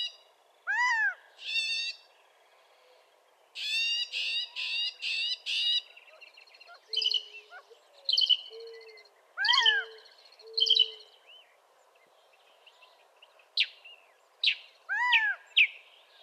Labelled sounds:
Northern Mockingbird (Mimus polyglottos)
- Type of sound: song